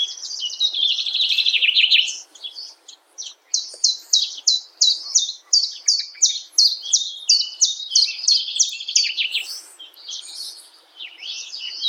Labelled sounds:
Common Chiffchaff (Phylloscopus collybita)